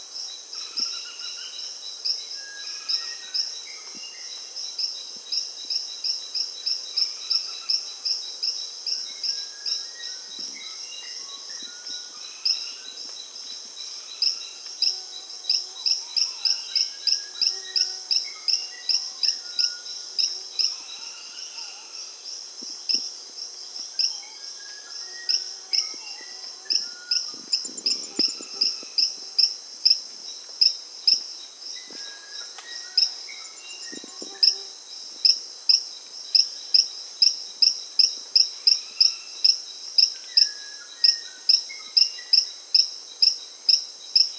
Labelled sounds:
Musician Wren (Cyphorhinus arada)
- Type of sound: song
- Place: Iturralde, Departamento de La Paz, Bolivia
- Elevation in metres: 360
- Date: 2017-11-11 16:30
- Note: Brilliant, at last! Amplified, high-pass 250-300 Hz